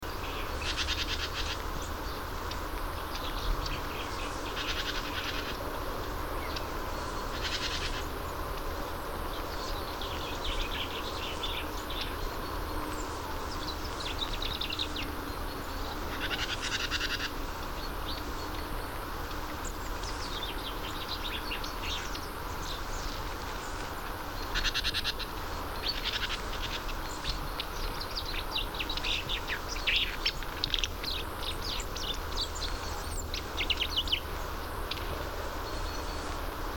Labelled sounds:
Great Tit (Parus major)
- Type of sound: Call
- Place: Båtfors, Uppland, Sweden
- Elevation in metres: 0
- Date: 1992-03-21 10:30